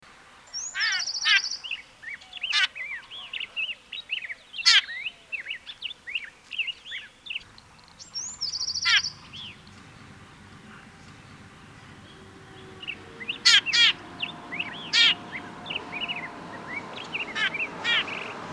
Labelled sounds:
Black-vented Oriole (Icterus wagleri)
- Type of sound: call
- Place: Oaxaca, Teotitlan del Valle, Mexico
- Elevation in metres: 1700
- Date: 2013-04-02 07:00
- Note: natural vocalization; calls from one of a half dozen of this species moving through open, short thornscrub on a dry slope